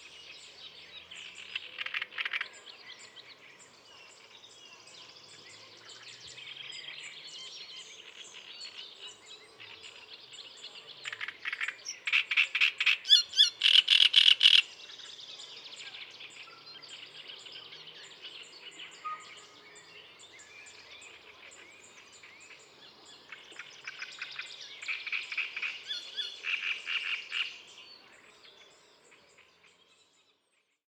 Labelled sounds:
Great Reed Warbler (Acrocephalus arundinaceus)
- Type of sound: song